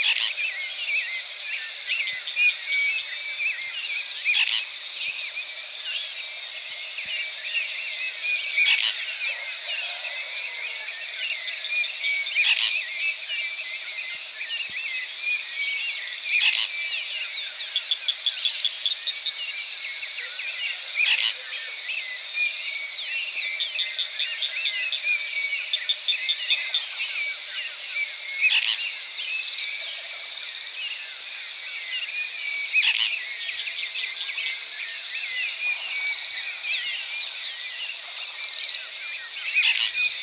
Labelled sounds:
Small-headed Elaenia (Elaenia sordida)
- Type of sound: dawn song